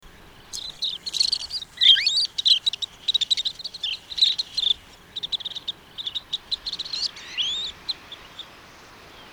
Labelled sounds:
Curlew Sandpiper (Calidris ferruginea)
- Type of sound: call
- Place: Bundala National Park, Sri Lanka
- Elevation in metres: 10
- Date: 2014-04-03 17:05
- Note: calls from a small flock of this species flushing off the edge of a large salt pan